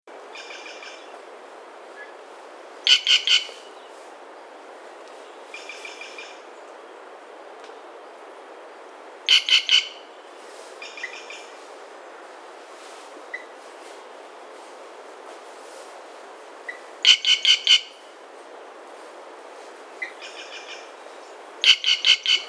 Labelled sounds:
Inca Jay (Cyanocorax yncas)
- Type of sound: call
- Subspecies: cyanodorsalis
- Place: Barinas, San Isidro Tunnel Road, Venezuela
- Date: 2007-01-13 9:45